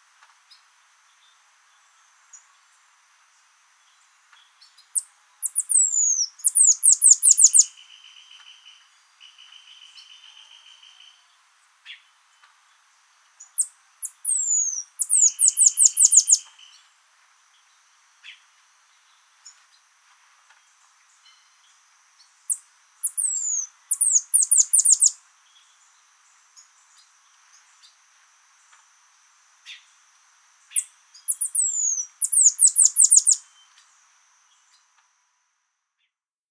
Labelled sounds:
Montane Woodcreeper (Lepidocolaptes lacrymiger)
- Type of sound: song